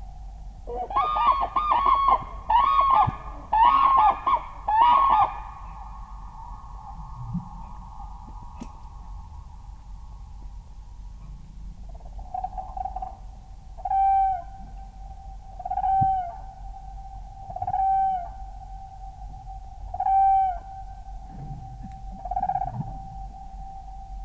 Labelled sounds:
Common Crane (Grus grus)
- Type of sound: song